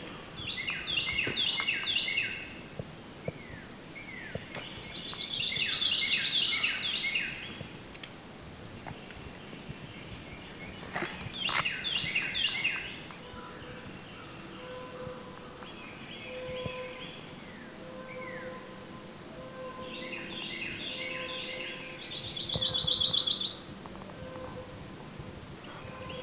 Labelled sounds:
Pine Warbler (Setophaga pinus)
- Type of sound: song